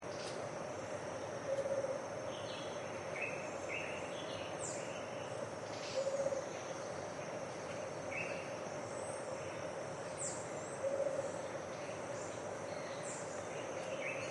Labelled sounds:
Rufous-capped Motmot (Baryphthengus ruficapillus)
- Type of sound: song
- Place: Reserva Ecológica de Guapi Açu (REGUA), RJ, Brazil
- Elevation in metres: 300
- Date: 2011-11-25 14:40
- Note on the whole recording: Natural song (rapid hollow trill) from a bird about 10-15m away, filtered below 100Hz and signal amplified about 10dB. Recorded from the Green Trailthat heads into the higher hills of the reserve, in a bamboo section by the roadside